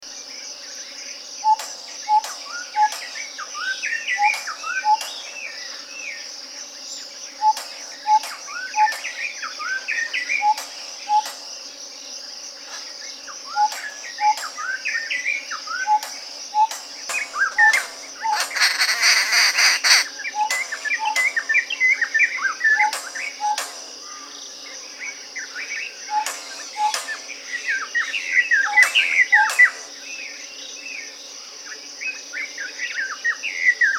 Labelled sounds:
Tropical Boubou (Laniarius major)
- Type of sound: song
- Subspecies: mossambicus
- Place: Liwonde Safari Camp, Machinga, Southern Region, Malawi
- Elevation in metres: 480
- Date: 2015-12-05 05:40